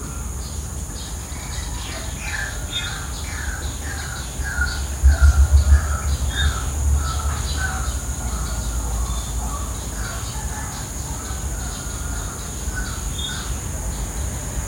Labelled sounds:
White-breasted Waterhen (Amaurornis phoenicurus)
- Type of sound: call
- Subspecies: phoenicurus
- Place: Stapok area of Batu Kawa, Bahagian Kuching, Sarawak, Malaysia
- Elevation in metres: 20
- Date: 2018-11-18 07:12
- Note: A group of birds(saw two) was calling from across the road near a drain, perhaps there are some more among dense grass as well. Same group as XC442850 and XC442851